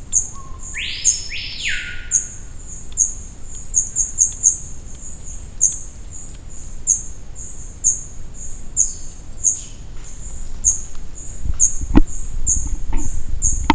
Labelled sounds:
Long-tailed Hermit (Phaethornis superciliosus)
- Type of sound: song